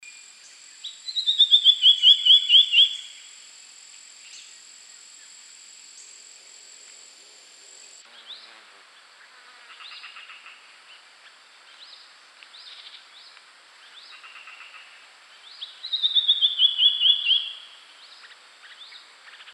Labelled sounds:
Lesser Cuckooshrike (Lalage fimbriata)
- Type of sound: song
- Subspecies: compta
- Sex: male
- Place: Teupah Selatan, Kabupaten Simeulue, Aceh, Indonesia
- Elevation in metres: 60
- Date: 2019-09-01 10:04